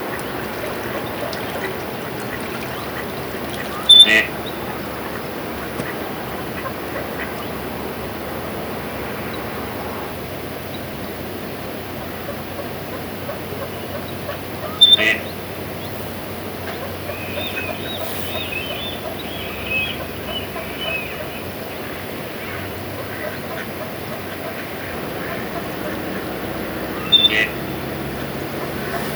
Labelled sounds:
Gadwall (Mareca strepera)
- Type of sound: song
- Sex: male
- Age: adult
- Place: Anciennes gravières d'Argentat, France
- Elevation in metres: 170
- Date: 2024-02-03 08:05